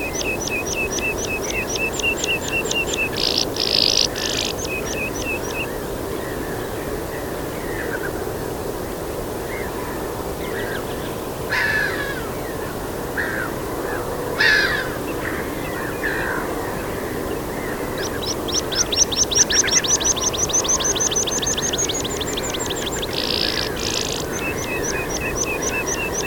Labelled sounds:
Meadow Pipit (Anthus pratensis)
- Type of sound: song